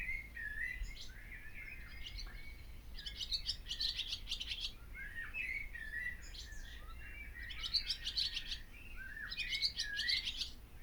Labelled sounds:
Barn Swallow (Hirundo rustica)
- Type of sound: song